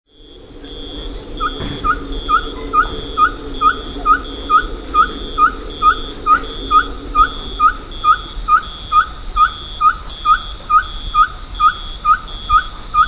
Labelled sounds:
Ferruginous Pygmy Owl (Glaucidium brasilianum)
- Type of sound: song
- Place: Manu Wildlife Centre, Madre de Dios, Peru
- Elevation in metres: 260
- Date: 2010-09-08 04:50
- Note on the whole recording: Red Howler Monkeys in BG at beginning